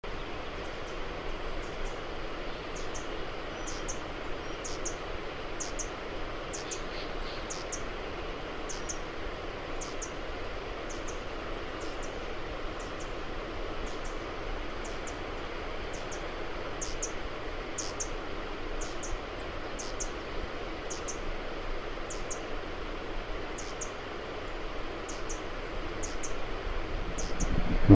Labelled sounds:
Lesser Violetear (Colibri cyanotus)
- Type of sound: song
- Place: Quebrada Honda, Chotas, Cajamarca, Peru
- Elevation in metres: 2700
- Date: 2008-08-14 07:44